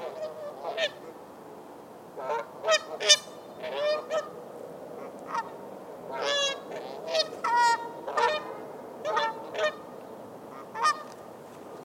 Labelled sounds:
Canada Goose (Branta canadensis)
- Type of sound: call